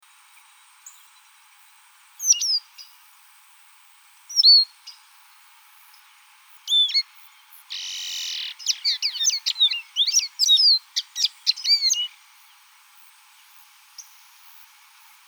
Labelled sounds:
Black-bellied Seedeater (Sporophila melanogaster)
- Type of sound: call, song
- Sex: male
- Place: Bom Jesus, Rio Grande do Sul, Brazil
- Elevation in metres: 1000
- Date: 2017-11-21 15:30